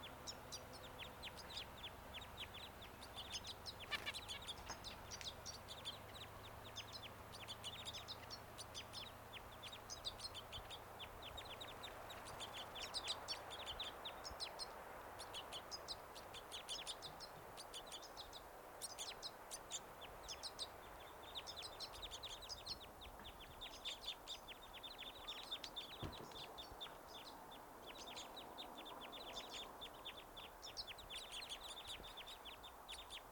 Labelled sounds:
Red Crossbill (Loxia curvirostra)